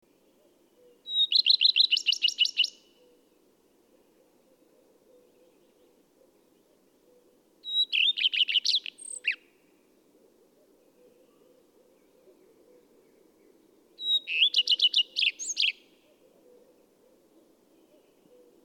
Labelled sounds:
Common Redstart (Phoenicurus phoenicurus)
- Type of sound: song
- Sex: male
- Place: Ruka, Kuusamo, Finland
- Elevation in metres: 360
- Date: 2012-05-31